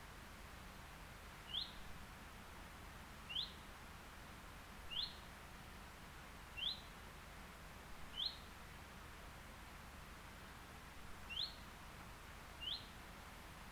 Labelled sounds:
Common Chiffchaff (Phylloscopus collybita)